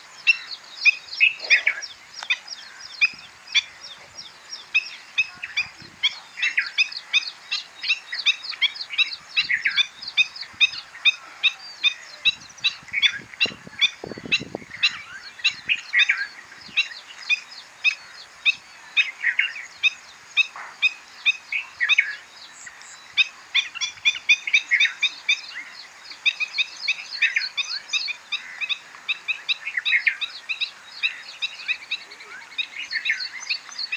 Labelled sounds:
Black-winged Stilt (Himantopus himantopus)